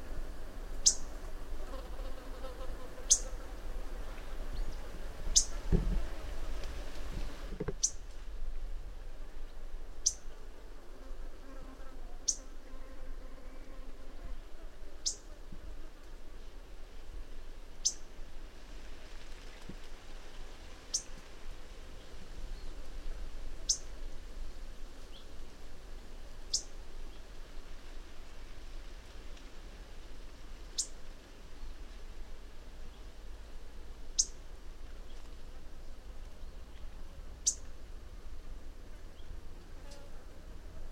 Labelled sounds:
Cabanis's Seedeater (Amaurospiza concolor)
- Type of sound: call